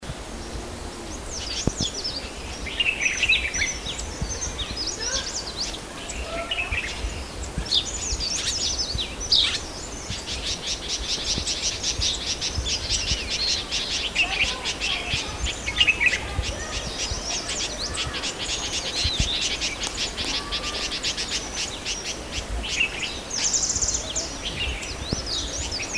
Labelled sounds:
Himalayan Bulbul (Pycnonotus leucogenys)
- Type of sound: call, song
- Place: Bhowali, Uttarakhand, India
- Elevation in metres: 1700
- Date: 2011-02-28
- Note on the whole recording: Several birds moving through some Rhododendron